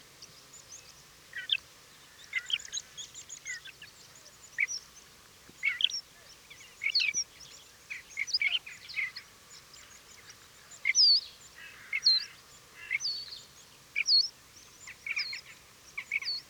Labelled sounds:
Iberian Grey Shrike (Lanius meridionalis)
- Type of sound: imitation, song
- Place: Arrondissement d'Arles (near Saint-Martin-de-Crau), Bouches-du-Rhone, Provence-Alpes-Côte d'Azur, France
- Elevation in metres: 20
- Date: 2022-11-13 09:00